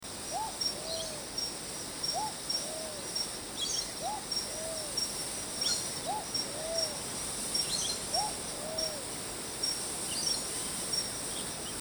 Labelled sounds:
MacKinlay's Cuckoo-Dove (Macropygia mackinlayi)
- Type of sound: song
- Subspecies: arossi
- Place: Solomon Islands Iriri to summit, Kolombangara, Solomon Islands
- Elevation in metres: 700